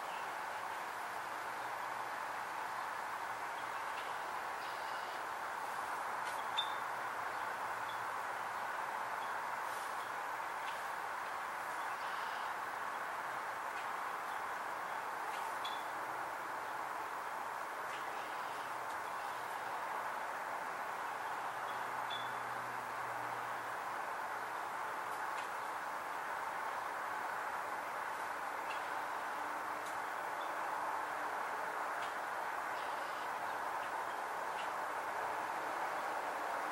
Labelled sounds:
Red-winged Blackbird (Agelaius phoeniceus)